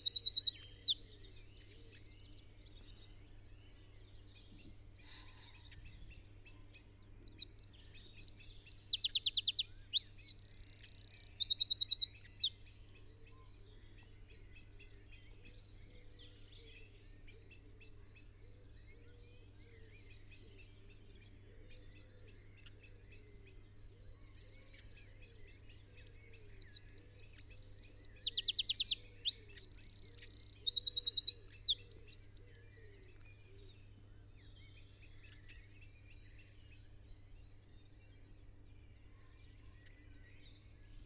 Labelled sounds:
Eurasian Wren (Troglodytes troglodytes)
- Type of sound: song